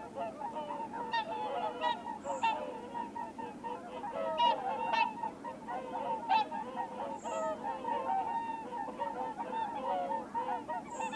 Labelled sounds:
Whooper Swan (Cygnus cygnus)